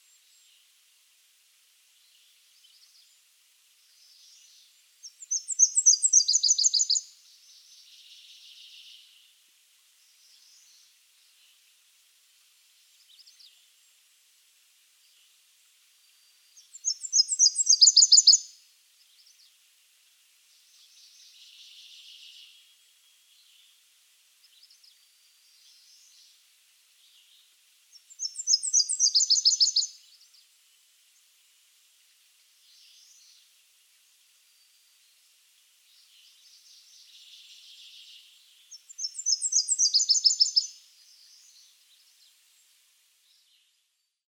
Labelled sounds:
Nashville Warbler (Leiothlypis ruficapilla)
- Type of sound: song